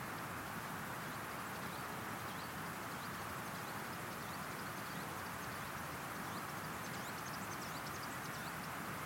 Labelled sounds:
Bronze-tailed Thornbill (Chalcostigma heteropogon)
- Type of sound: flight call
- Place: Belén, Boyacá, Colombia
- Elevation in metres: 3700
- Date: 2019-03-15 08:20